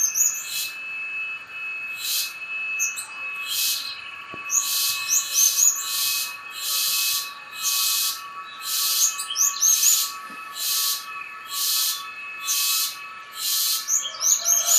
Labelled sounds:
Crowned Slaty Flycatcher (Griseotyrannus aurantioatrocristatus)
- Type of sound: song